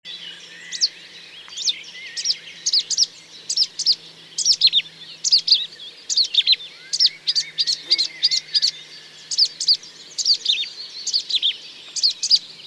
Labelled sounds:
Marsh Warbler (Acrocephalus palustris)
- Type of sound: song
- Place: Hulkesteinse Bos, Zeewolde, Netherlands
- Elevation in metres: -4
- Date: 2009-05-23 10:00